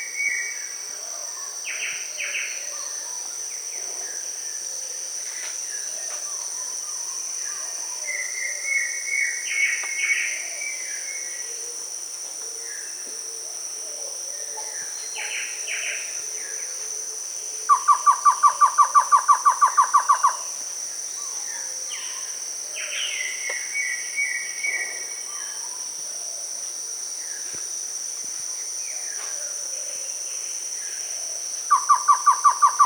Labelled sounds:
Cocha Antshrike (Thamnophilus praecox)
- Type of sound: song